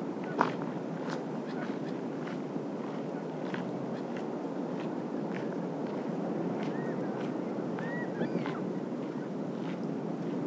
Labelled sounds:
Gambel's Quail (Callipepla gambelii)